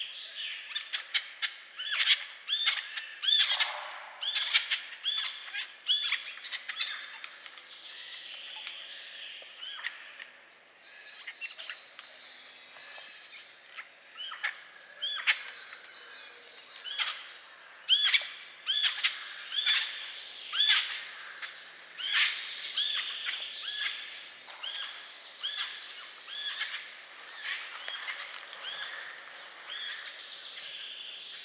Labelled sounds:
Eurasian Jay (Garrulus glandarius)
- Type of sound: interaction calls, nuptial period
- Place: Chassey, Côte-d'Or, Bourgogne-Franche-Comté, France
- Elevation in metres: 340
- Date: 2023-04-04 08:30
- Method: in the hand